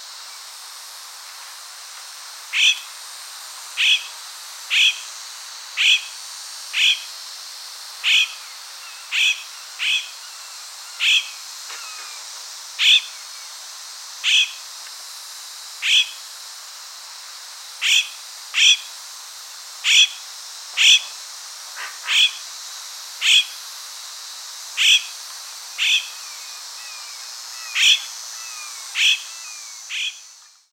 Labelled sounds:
Florida Scrub Jay (Aphelocoma coerulescens)
- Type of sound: call